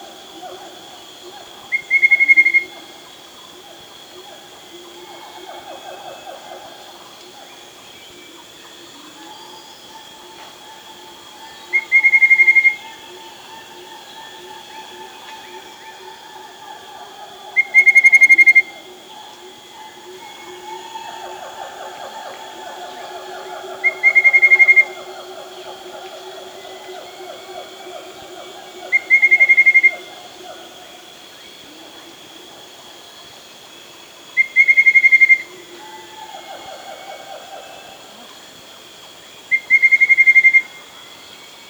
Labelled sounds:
Rufous-fronted Babbler (Cyanoderma rufifrons)
- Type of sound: song
- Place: Bukit Teresek, Malaysia National Park (near Kuala Tahan), Pahang, Malaysia
- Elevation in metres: 320
- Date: 1984-05-01 10:45